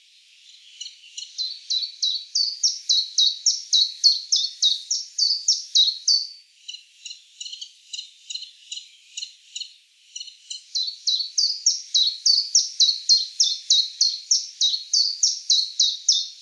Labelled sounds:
Common Chiffchaff (Phylloscopus collybita)
- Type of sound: song
- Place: Friedhof Steglitz, Berlin., Germany
- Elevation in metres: 100
- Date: 2010-06-15 16:00